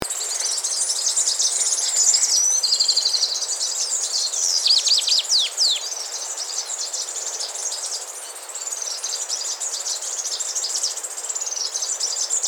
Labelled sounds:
Citrine Warbler (Myiothlypis luteoviridis)
- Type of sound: duet, song
- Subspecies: luteoviridis
- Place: Reserva Tapichalaca, Valladolid, Zamora-Chinchipe, Ecuador
- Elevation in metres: 2900
- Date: 2007-12-29 08:00